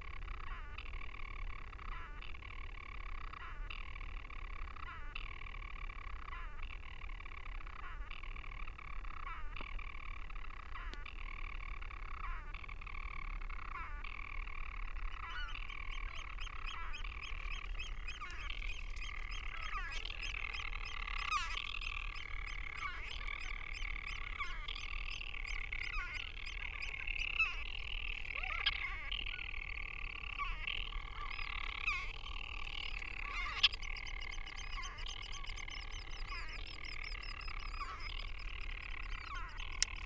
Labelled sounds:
European Storm Petrel (Hydrobates pelagicus)
- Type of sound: song